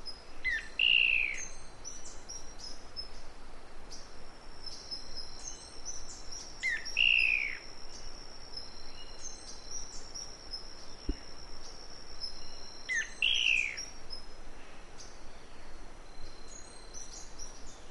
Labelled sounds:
Riparian Antbird (Cercomacroides fuscicauda)
- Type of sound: song